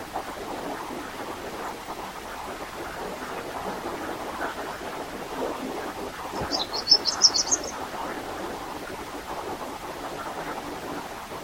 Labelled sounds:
Semicollared Flycatcher (Ficedula semitorquata)